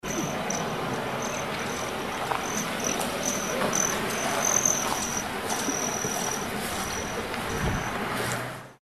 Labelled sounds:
Broad-tailed Hummingbird (Selasphorus platycercus)
- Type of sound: flight call, mechanical wing sound
- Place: Mission Viejo, Orange County, California, United States
- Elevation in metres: 200
- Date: 2016-08-20 18:00